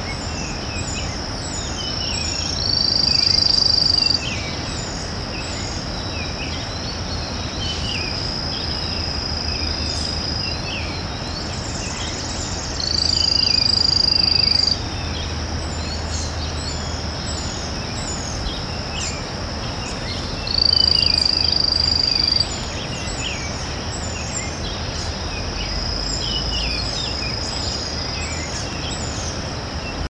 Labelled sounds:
Violet-bellied Hummingbird (Chlorestes julie)